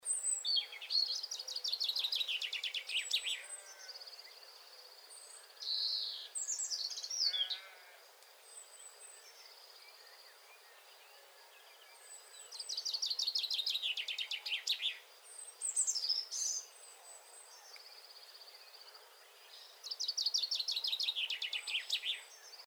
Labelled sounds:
Common Chaffinch (Fringilla coelebs)
- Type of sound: song
- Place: Ervedal, Avis, Portalegre, Portugal
- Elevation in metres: 200
- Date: 2019-03-31 09:30